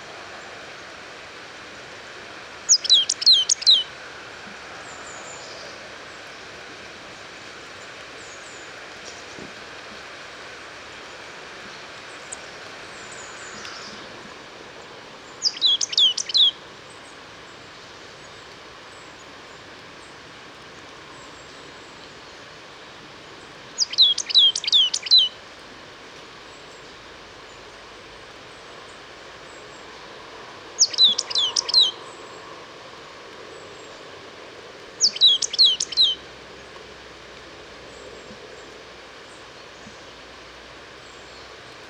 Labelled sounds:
Marsh Tit (Poecile palustris)
- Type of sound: song